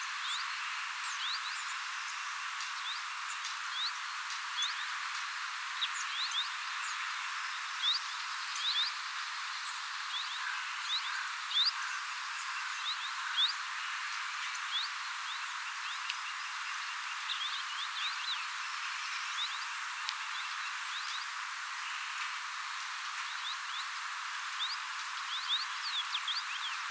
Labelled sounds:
Common Rosefinch (Carpodacus erythrinus)
- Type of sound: call
- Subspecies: grebnitskii
- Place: Baikal Ringing Station, Tankhoy, Irkutsk, Russian Federation
- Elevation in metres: 440
- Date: 2018-05-24 06:08